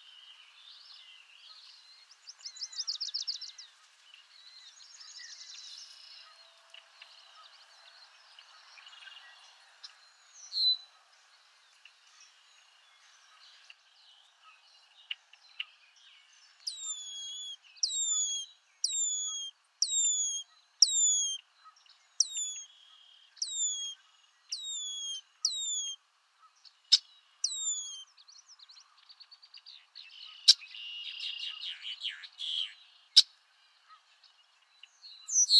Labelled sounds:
Red-winged Blackbird (Agelaius phoeniceus)